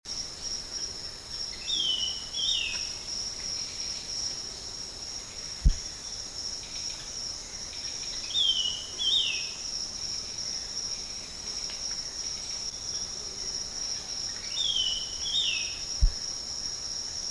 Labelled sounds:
Ringed Antpipit (Corythopis torquatus)
- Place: PNN Chiribiquete, cunaré- Amú, Colombia
- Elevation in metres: 350
- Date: 2001-01-02